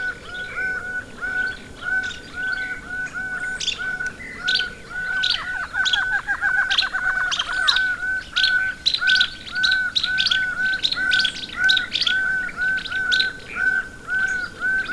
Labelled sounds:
Laughing Falcon (Herpetotheres cachinnans)